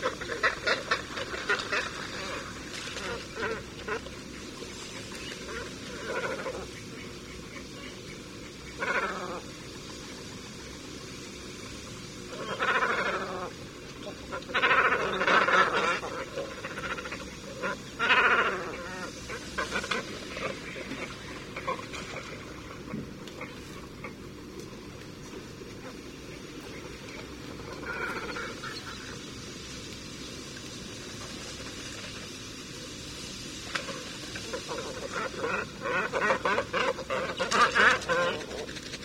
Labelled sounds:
Great Cormorant (Phalacrocorax carbo)
- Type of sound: call